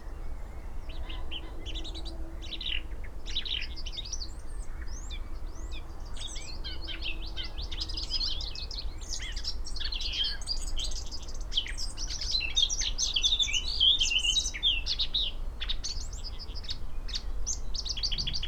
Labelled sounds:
Eurasian Blackcap (Sylvia atricapilla)
- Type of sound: song